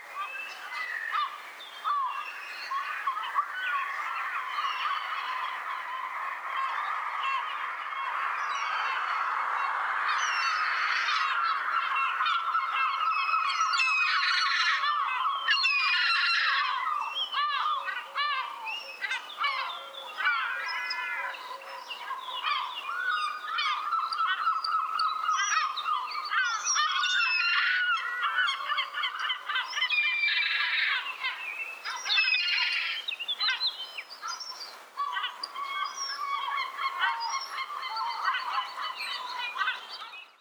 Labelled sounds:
Yellow-legged Gull (Larus michahellis)
- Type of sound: call
- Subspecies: michahellis
- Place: Cascais, Lisboa, Portugal
- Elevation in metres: 10
- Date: 2017-08-04 08:00